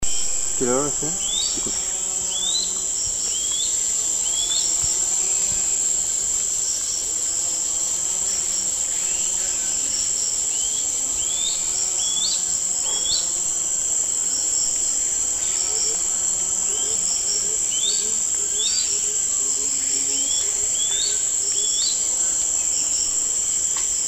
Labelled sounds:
Grey-crowned Flatbill (Tolmomyias poliocephalus)
- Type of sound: song
- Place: San Lorenzo, Loreto, Peru
- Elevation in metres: 160
- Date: 2013-06-11 08:00